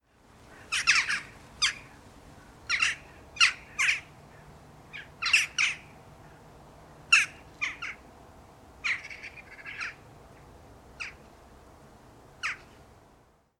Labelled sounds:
Western Jackdaw (Coloeus monedula)
- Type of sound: call
- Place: Umeå stad, Västerbottens län, Sweden
- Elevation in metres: 10
- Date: 2021-02-04 10:30